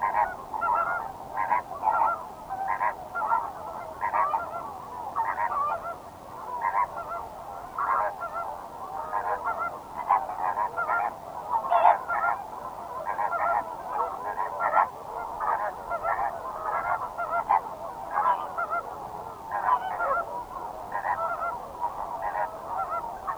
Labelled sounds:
Greater Flamingo (Phoenicopterus roseus)
- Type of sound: call